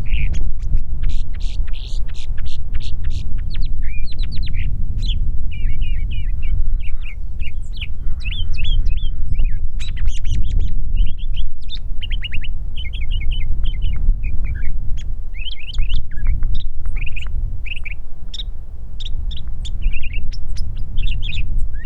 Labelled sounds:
Northern Mockingbird (Mimus polyglottos)
- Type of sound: song